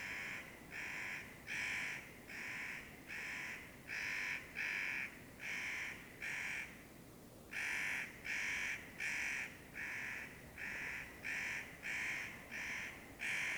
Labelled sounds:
Spotted Nutcracker (Nucifraga caryocatactes)
- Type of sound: call